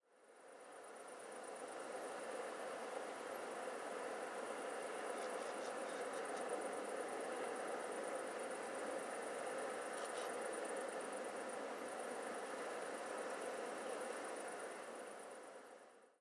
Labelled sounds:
Red-backed Shrike (Lanius collurio)
- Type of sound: nocturnal flight call
- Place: Landsort, Nynäshamn Municipality, Stockholms län, Sweden
- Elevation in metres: 10
- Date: 2022-08-12 02:30